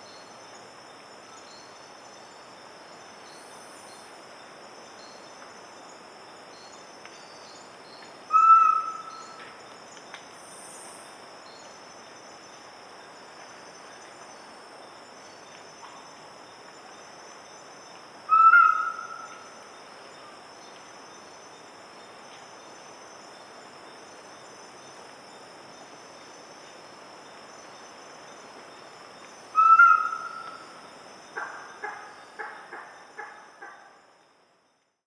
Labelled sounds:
Sulawesi Scops Owl (Otus manadensis)